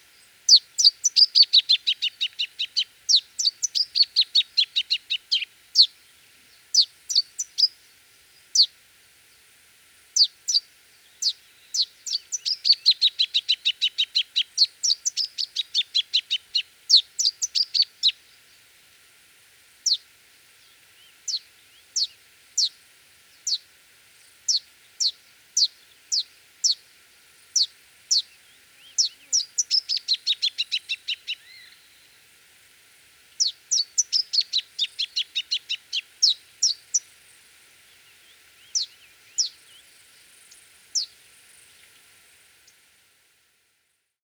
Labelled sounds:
Masked Yellowthroat (Geothlypis aequinoctialis)
- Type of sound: song